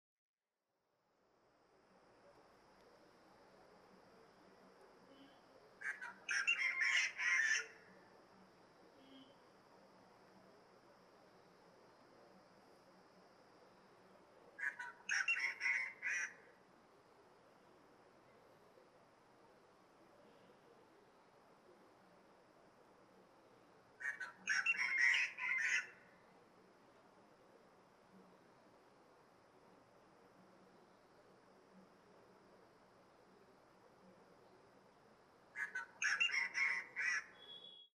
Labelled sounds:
Grey Treepie (Dendrocitta formosae)
- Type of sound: call
- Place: Sigli, Dehradun, Uttarakhand, India
- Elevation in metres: 900
- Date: 2017-10-24 16:00
- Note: Bird was calling from a Jamun tree growing from a steep hillside, densely overgrown with Lantana camara. The bird was around 10-12ft high in the tree. Cool (~20 deg. C) and clear, on shaded hillside